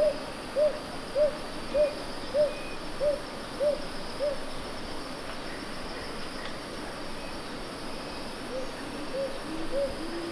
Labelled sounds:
Bronze Ground Dove (Pampusana beccarii)
- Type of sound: song